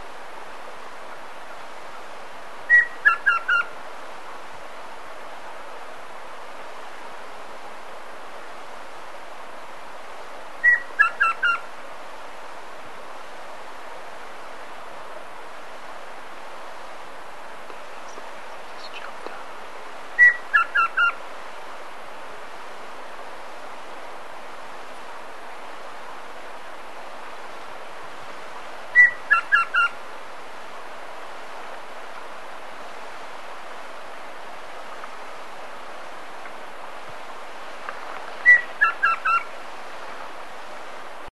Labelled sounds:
Bay Antpitta (Grallaria capitalis)
- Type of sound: song